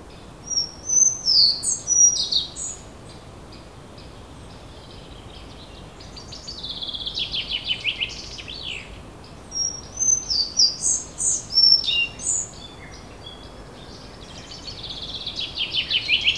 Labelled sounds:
Collared Flycatcher (Ficedula albicollis)
- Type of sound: song